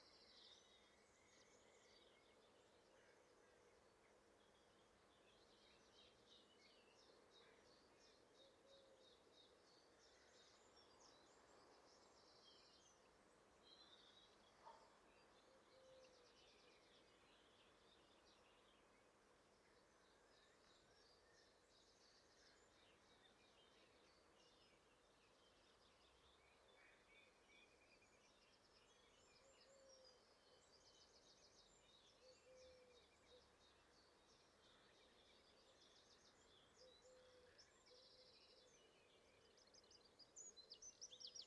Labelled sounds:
Song Thrush (Turdus philomelos)